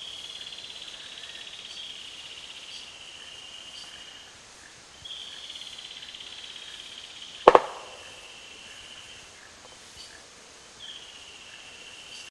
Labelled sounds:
Pale-billed Woodpecker (Campephilus guatemalensis)
- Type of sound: drumming